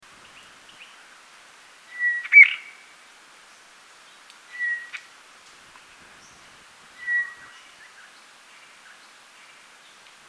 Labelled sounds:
Dark Batis (Batis crypta)
- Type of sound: call
- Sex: female
- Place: Uswun Unga Scarp Fores Nat Forest Reserve, above Uluti, Udzungwa Mts., Tanzania
- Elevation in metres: 1600
- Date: 2017-10-04 13:46